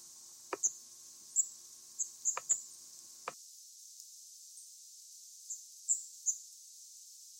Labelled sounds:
Jamaican Blackbird (Nesopsar nigerrimus)
- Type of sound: call
- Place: Blue Mountains National Park, Portland Parish, Jamaica
- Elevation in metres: 1200
- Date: 2016-03-09 09:30
- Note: high pitched call given while feeding among bromeliads